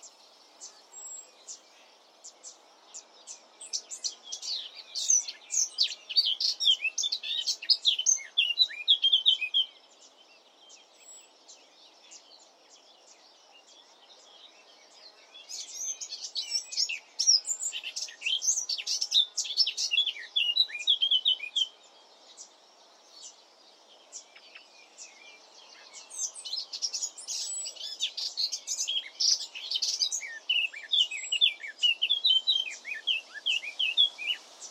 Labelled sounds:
Eurasian Blackcap (Sylvia atricapilla)
- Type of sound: song